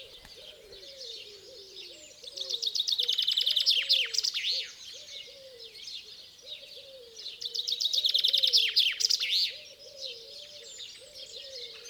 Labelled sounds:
Common Chaffinch (Fringilla coelebs)
- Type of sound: song